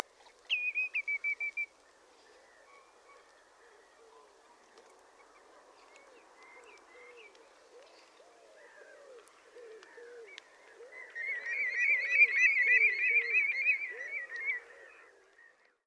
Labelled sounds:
Common Redshank (Tringa totanus)
- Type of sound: call, song
- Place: Arrondissement des Sables-d'Olonne (near La Barre-de-Monts), Vendée, Pays de la Loire, France
- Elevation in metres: 0
- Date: 2021-04-07 20:31